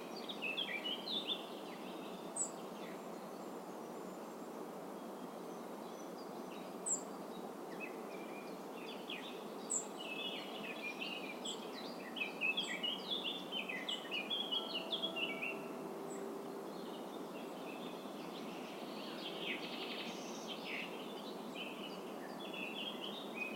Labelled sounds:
Eurasian Blackcap (Sylvia atricapilla)
- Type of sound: song